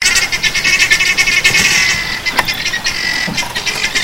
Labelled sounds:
Helmeted Guineafowl (Numida meleagris)
- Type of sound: song
- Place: Ndutu, Tanzania
- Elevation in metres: 1000
- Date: 2000-04-15 08:00
- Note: Canon videotape